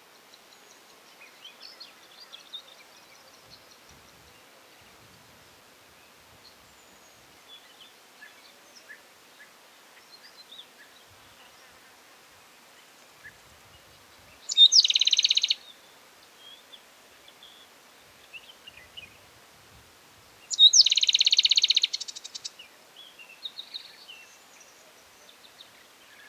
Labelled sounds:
Dusky Sunbird (Cinnyris fuscus)